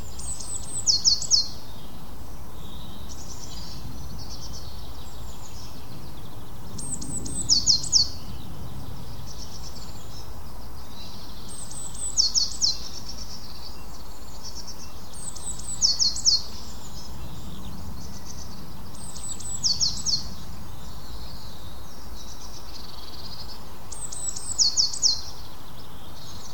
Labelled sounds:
Eurasian Blue Tit (Cyanistes caeruleus)
- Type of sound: call